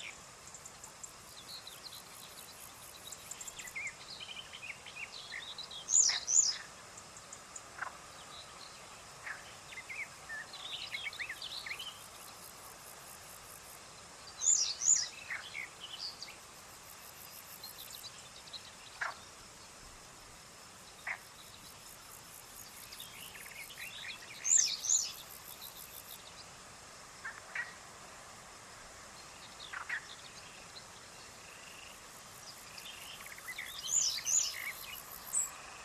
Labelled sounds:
Western Yellow Wagtail (Motacilla flava)
- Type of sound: song